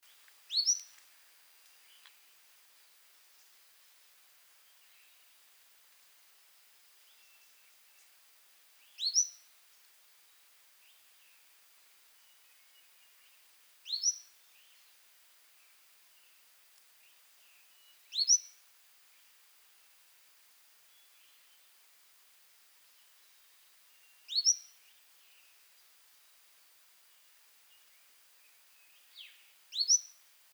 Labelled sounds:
Cordilleran Flycatcher (Empidonax occidentalis)
- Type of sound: male position notes
- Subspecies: hellmayri
- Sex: male
- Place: Cave Creek Canyon, Middle Fork, Chiricahua Mountains, Cochise County, Arizona, United States
- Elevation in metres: 1600
- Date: 2012-06-21 06:46